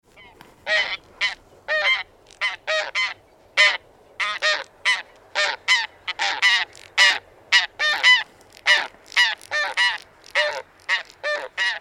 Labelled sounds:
Tundra Bean Goose (Anser serrirostris)
- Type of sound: flight call
- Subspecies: serrirostris
- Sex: female, male
- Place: Trevozhnaya, Golden Ridge, Anadyrsky District, Chukotka Autonomous Okrug, Russian Federation
- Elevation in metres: 200
- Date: 2017-06-14 08:30
- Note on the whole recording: A curious pair taking two rounds before continuing over the tundra (with many breeding pairs)